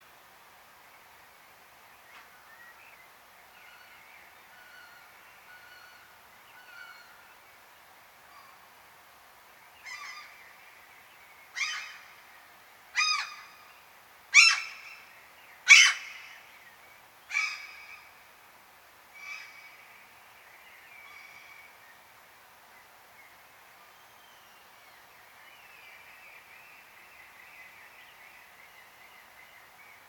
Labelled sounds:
Common Gull (Larus canus)
- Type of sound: call, flight call
- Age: adult
- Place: Nyköping, Nyköping Municipality, Södermanlands län, Sweden
- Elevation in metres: 10
- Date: 2023-06-27
- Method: in the hand
- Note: Grabación obtenida en los alrededores de una colonia urbana de la especie que cría en los techos de algunos edificios